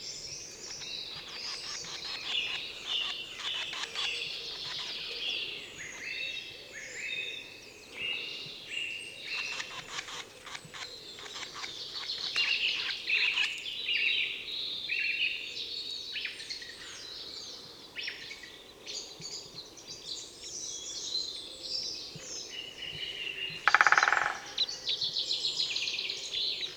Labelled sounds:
Great Spotted Woodpecker (Dendrocopos major)
- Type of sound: call
- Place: Grande-Rivière Château, Jura, Bourgogne-Franche-Comté, France
- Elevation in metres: 1100
- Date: 2021-04-05 07:00